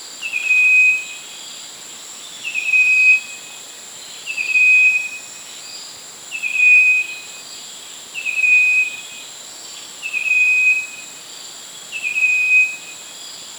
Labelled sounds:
Striped Wren-Babbler (Kenopia striata)
- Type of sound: song